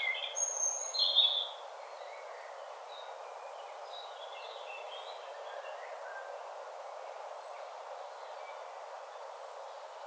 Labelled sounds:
European Robin (Erithacus rubecula)
- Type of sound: song